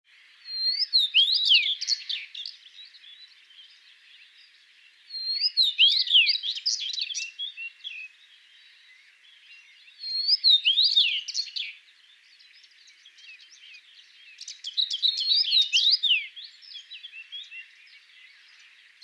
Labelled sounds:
Common Rosefinch (Carpodacus erythrinus)
- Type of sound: song
- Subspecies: erythrinus
- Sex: male
- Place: Kraków, Kraków, Małopolskie, Poland
- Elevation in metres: 200
- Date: 2022-05-15 06:00